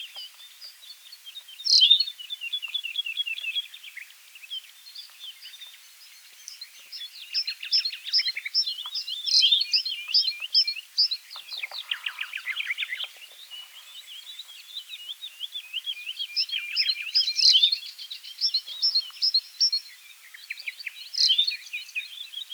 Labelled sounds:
Tawny Pipit (Anthus campestris)
- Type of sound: song
- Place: Aumelas, Hérault, Occitanie, France
- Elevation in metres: 200
- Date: 2017-06-10 09:00